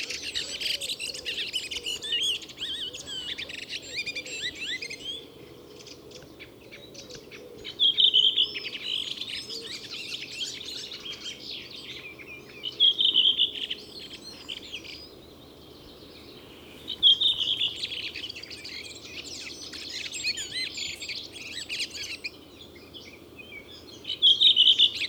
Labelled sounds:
Redwing (Turdus iliacus)